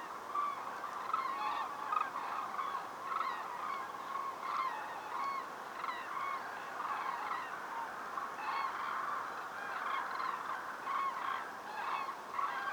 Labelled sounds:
Common Crane (Grus grus)
- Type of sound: nocturnal flight call